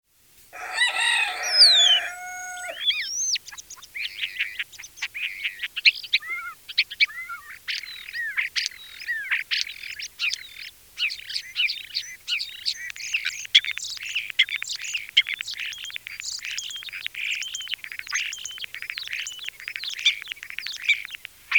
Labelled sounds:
Common Starling (Sturnus vulgaris)
- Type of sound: song
- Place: Tørring Mark, Ry, Skanderborg Municipality, Central Denmark Region, Denmark
- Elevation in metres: 90
- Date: 2003-03-23 09:00
- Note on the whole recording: A Domestic Hen opens the recording